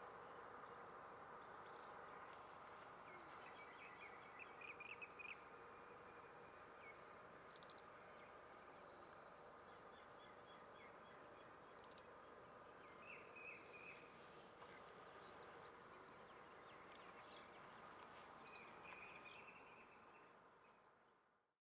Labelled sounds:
Red Fody (Foudia madagascariensis)
- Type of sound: call